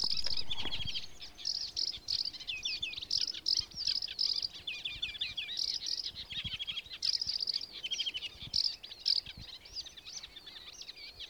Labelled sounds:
Sedge Warbler (Acrocephalus schoenobaenus)
- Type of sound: song
- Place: Gedser, Kroghage, Denmark
- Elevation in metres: 2
- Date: 2010-06-06 07:18